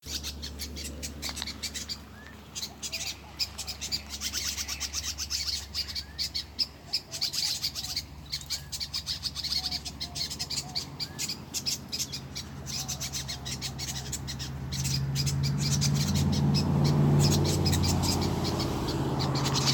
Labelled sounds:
Brown Honeyeater (Lichmera indistincta)
- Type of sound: song
- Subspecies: indistincta
- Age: adult
- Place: Nightcliff, Darwin Municipality, Northern Territory, Australia
- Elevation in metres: 10
- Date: 2021-11-24 06:08
- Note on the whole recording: chattery vocalisations from foraging birds